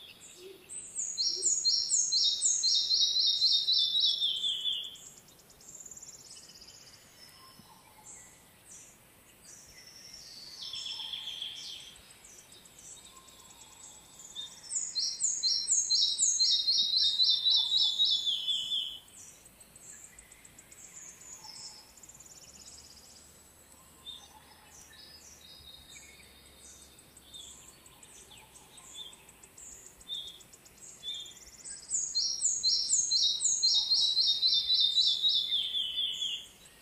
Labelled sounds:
Red-breasted Flycatcher (Ficedula parva)
- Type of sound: song